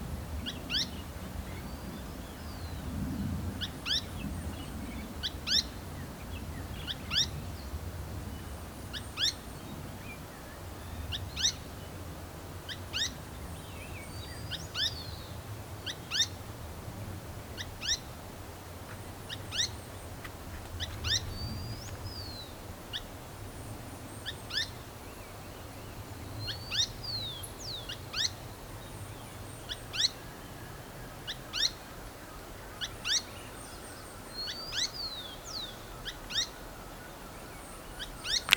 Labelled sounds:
Azara's Spinetail (Synallaxis azarae)
- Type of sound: song